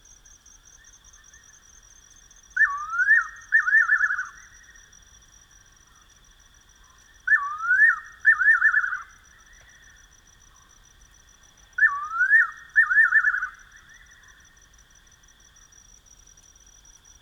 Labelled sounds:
Fiery-necked Nightjar (Caprimulgus pectoralis)
- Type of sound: song